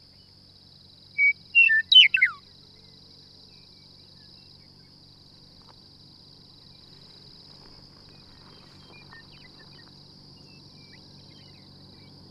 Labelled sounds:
Western Meadowlark (Sturnella neglecta)